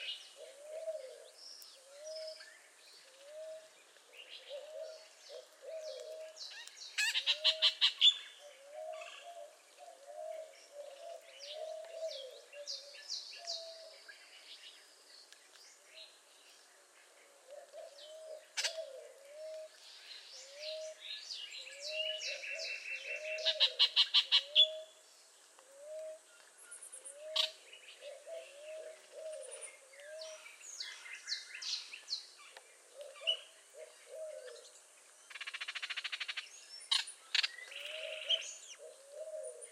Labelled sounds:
Streak-backed Oriole (Icterus pustulatus)